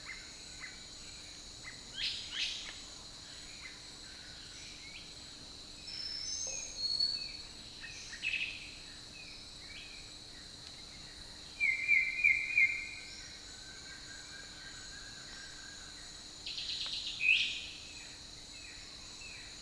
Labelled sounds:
Lawrence's Thrush (Turdus lawrencii)